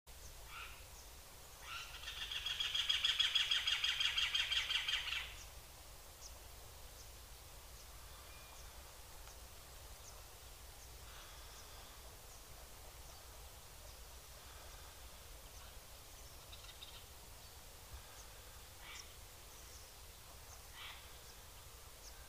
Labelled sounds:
Great Spotted Cuckoo (Clamator glandarius)
- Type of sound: song
- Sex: male
- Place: embalse del gergal, sevilla, andalucía, Spain
- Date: 2016-03-14
- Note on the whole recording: Tres secuencias del canto de un macho. Grabado en una mancha de pinar inserta dentro de un gran bosque de eucalipto a la orilla de un embalse